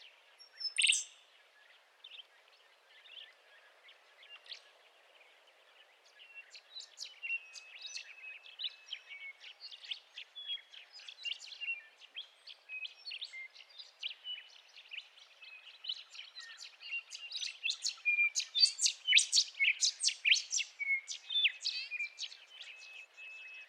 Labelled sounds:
Rufous Songlark (Cincloramphus mathewsi)
- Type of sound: song